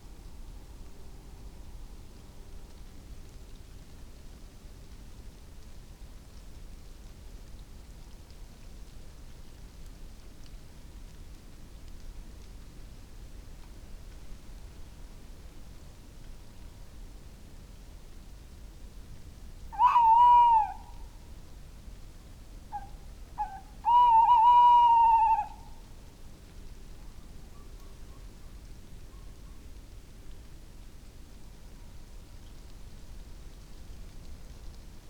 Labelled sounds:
Tawny Owl (Strix aluco)